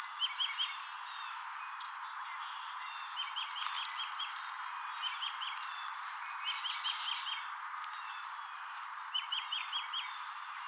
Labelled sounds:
Tufted Titmouse (Baeolophus bicolor)
- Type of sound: song
- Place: Ernest Oros Nature Preserve, Avenel, New Jersey, United States
- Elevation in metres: 0
- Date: 2022-03-05 07:30